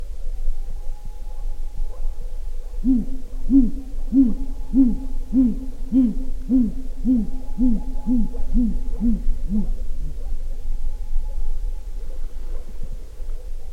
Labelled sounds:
Great Grey Owl (Strix nebulosa)
- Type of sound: song
- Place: Jönköping, Jönköping, Jönköpings län, Sweden
- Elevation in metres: 100
- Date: 2020-04-19 22:00